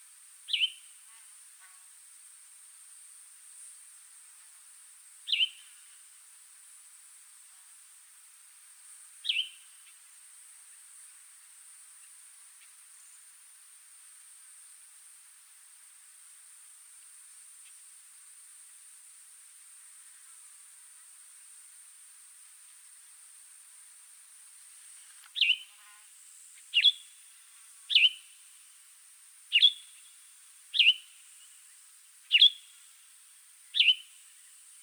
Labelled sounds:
Grey Vireo (Vireo vicinior)
- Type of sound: song